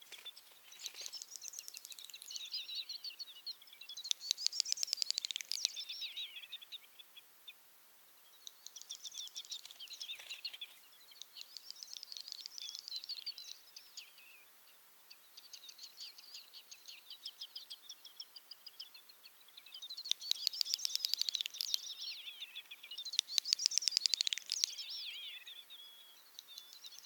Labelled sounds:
Great Snipe (Gallinago media)
- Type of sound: song